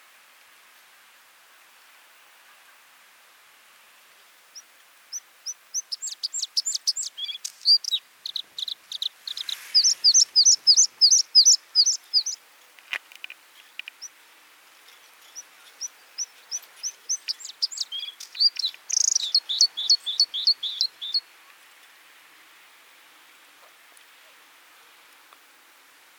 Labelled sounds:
Bluethroat (Luscinia svecica)